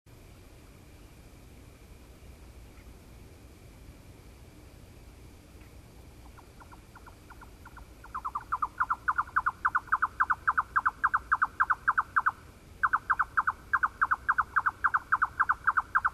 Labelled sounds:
Red-necked Nightjar (Caprimulgus ruficollis)
- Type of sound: call, flight call, song
- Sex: male
- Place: dehesa la atalaya, coria del río, sevilla, andalucía, Spain
- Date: 2015-07-29
- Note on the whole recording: Parte 3 de 3. Pausas naturales recortadas. El audio corresponde a un macho de chotacabras cuellirrojo exibiéndose. Más lejos se oye con cierta frecuencia otro ejemplar de canto más quedo, ¿presumiblemente su hembra? Mi grabadora olimpus ws811 fue colocada en uno de los posaderos elegidos por este macho para su canto. Gracias a mi amigo Carlos por ayudarme a sacar estos audios haciendo un seguimiento al animal y fijándose dónde se paraba a cantar, sin su intervención este audio no hubiera sido posible. El terreno consiste en un mosaico de cultivos de cereal ya recolectados, olivar, pinar y algunos otros árboles y matorrales